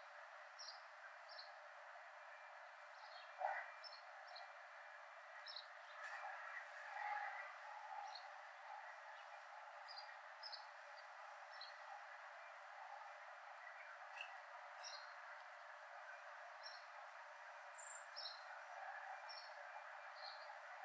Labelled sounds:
Common Blackbird (Turdus merula)